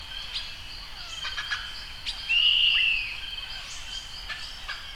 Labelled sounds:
Yellow-bellied Elaenia (Elaenia flavogaster)
- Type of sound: call
- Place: Palmichal area, Carabobo, Venezuela
- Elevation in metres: 600
- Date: 2003-07-22 18:00
- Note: ID certainty 100%. (Archiv. tape 171 side A track 39 seq. A)